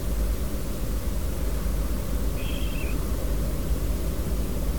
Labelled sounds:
Water Rail (Rallus aquaticus)
- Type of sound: nocturnal flight call
- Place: Home, Highland Council, Scotland, United Kingdom
- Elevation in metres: 70
- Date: 2020-05-21 00:00